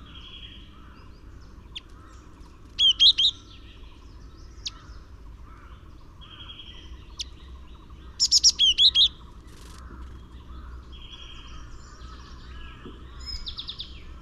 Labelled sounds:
Yellow-cheeked Tit (Machlolophus spilonotus)
- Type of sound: song?